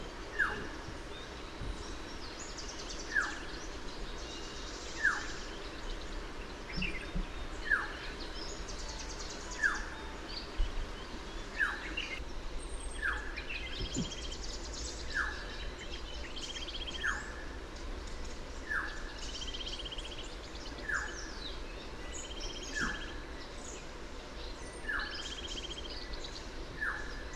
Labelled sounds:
Mountain Oriole (Oriolus percivali)
- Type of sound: song
- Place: Naro Moru River Lodge, Kieni East, Nyeri County, Kenya
- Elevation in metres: 1900
- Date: 2022-11-17 10:00